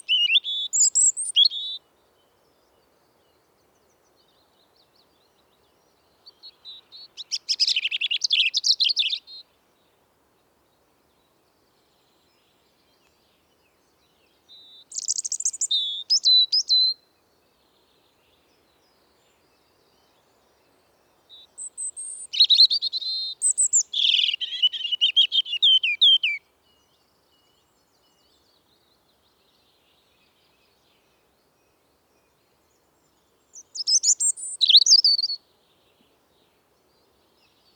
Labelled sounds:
European Robin (Erithacus rubecula)
- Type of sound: song